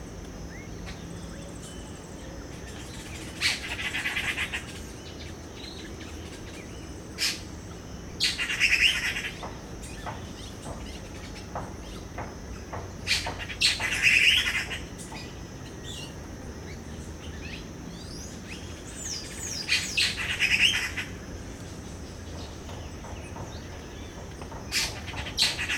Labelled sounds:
Black-headed Saltator (Saltator atriceps)